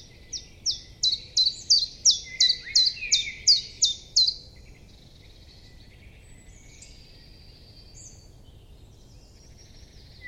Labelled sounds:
Common Chiffchaff (Phylloscopus collybita)
- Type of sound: song